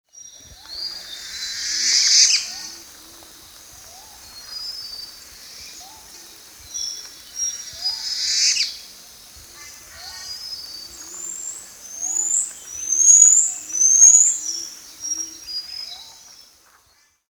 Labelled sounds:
Cerulean Cuckooshrike (Coracina temminckii)
- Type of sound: call
- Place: Lore Lindu National Park, Sulawesi, Indonesia
- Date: 1999-09-11